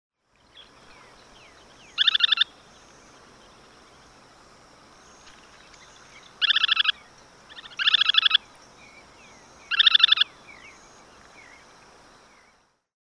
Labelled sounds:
Semipalmated Sandpiper (Calidris pusilla)
- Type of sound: call
- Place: Merritt Island NWR, Pumphouse Road, Brevard County, Florida, United States
- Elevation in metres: 0
- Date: 2018-05-12 07:16